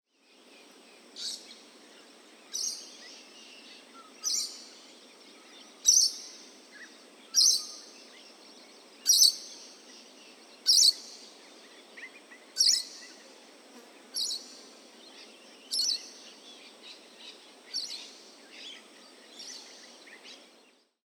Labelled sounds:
Scaly-breasted Lorikeet (Trichoglossus chlorolepidotus)
- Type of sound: call
- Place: Boonooroo, Fraser Coast Regional, Queensland, Australia
- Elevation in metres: 0
- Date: 2022-02-15 08:00